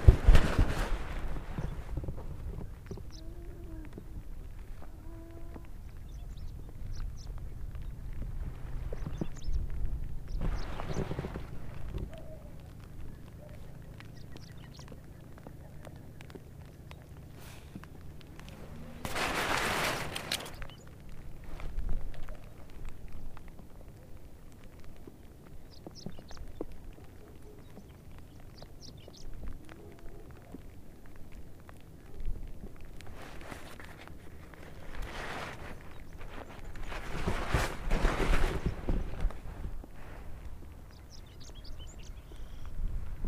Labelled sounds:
Hellmayr's Pipit (Anthus hellmayri)
- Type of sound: song